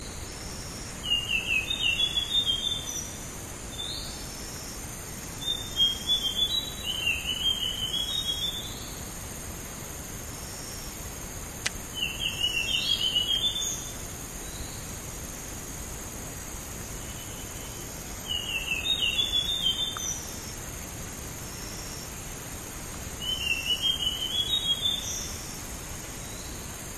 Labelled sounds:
Pale Blue Flycatcher (Cyornis unicolor)
- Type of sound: song
- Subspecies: cyanopolia
- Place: Panti Bird Sanctuary, Johor, Malaysia
- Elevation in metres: 15
- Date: 2009-05-01 11:00